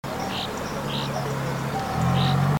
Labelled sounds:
White-winged Swallow (Tachycineta albiventer)
- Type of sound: call
- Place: Curaçá, Bahia, Brazil
- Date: 1997-01-28